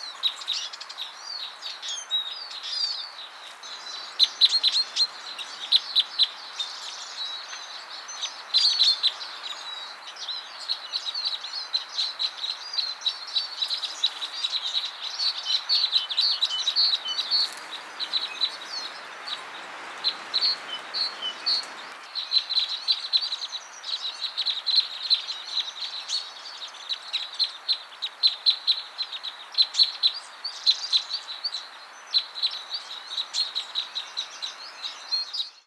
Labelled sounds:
Red Crossbill (Loxia curvirostra)
- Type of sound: flight call